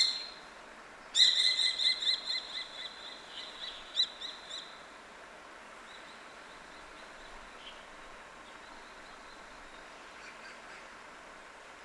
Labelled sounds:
Common Kestrel (Falco tinnunculus)
- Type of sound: call